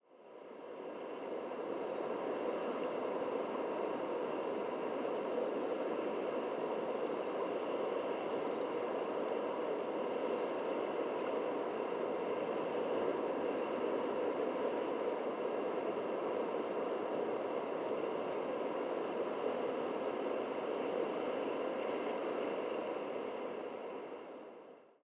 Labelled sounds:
Bohemian Waxwing (Bombycilla garrulus)
- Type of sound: call, flight call
- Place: Landsort, Nynäshamn Municipality, Stockholms län, Sweden
- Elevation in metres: 10
- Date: 2023-10-17 09:30